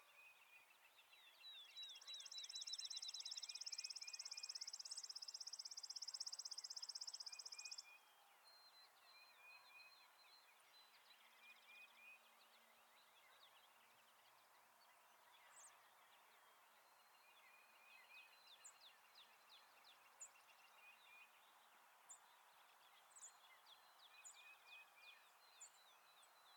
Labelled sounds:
Chipping Sparrow (Spizella passerina)
- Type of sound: call, song
- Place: Frick Park (near Pittsburgh), Allegheny County, Pennsylvania, United States
- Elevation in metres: 240
- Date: 2020-04-05 11:00